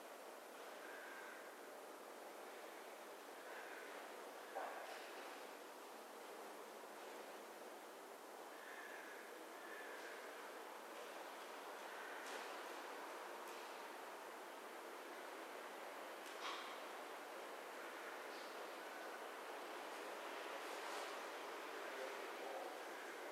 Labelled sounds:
Hooded Crow (Corvus cornix)